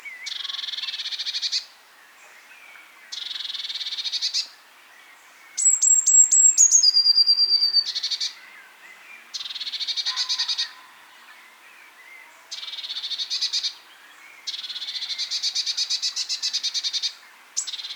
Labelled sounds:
Eurasian Blue Tit (Cyanistes caeruleus)
- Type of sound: call, song
- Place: Lower Woods, Gloucestershire, England, United Kingdom
- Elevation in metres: 80
- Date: 2018-04-14 19:55
- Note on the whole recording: Combination of song and call. Low cut filter (1000 Hz, 12 dB) added in Audacity to remove background aircraft noise